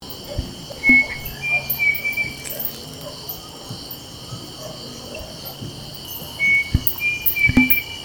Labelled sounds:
Pavonine Cuckoo (Dromococcyx pavoninus)
- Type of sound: song
- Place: Setor Samambaia, mata seca, perto da UFG-Agronomia, Goiânia-Goiás, Brazil
- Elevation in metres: 750
- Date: 2019-09-15 6:30